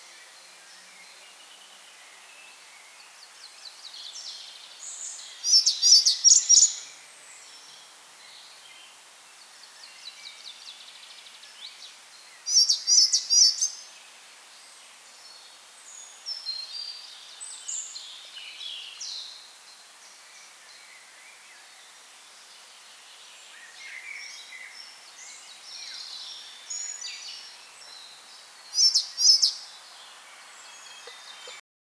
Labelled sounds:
Semicollared Flycatcher (Ficedula semitorquata)
- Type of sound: song